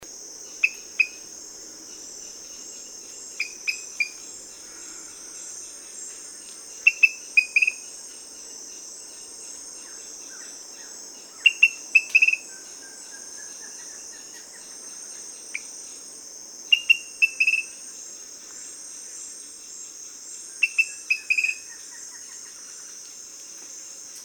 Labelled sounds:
Pelzeln's Tody-Tyrant (Hemitriccus inornatus)
- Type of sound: call, song
- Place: Manaus. BR174 km 45, Brazil
- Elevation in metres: 75
- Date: 2004-07-31 11:15
- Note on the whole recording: Campina. Single bird, 15-20 m up